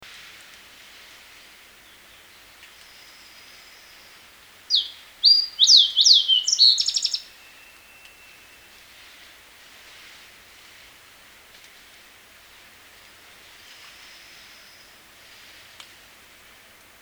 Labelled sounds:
Sooty Fox Sparrow (Passerella unalaschcensis)
- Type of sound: song
- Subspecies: sinuosa
- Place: Lowell Point, Kenai Peninsula, Alaska, United States
- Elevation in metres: 30
- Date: 2015-06-06 04:58